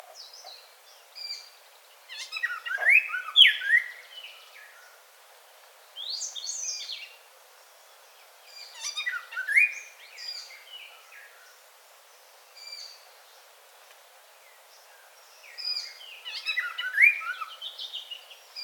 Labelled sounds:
African Hill Babbler (Sylvia abyssinica)
- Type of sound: song
- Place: Morungole Forest Reserve, Kaabong District, Northern Region, Uganda
- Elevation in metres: 2500
- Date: 2016-08-01 07:00